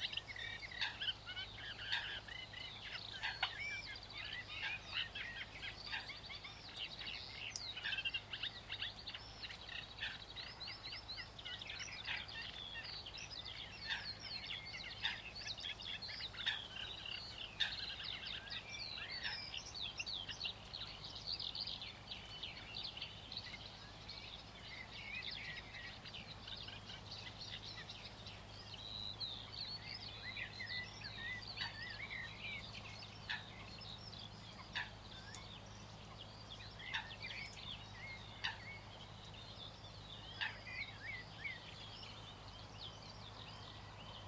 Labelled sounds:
Eurasian Reed Warbler (Acrocephalus scirpaceus)
- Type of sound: song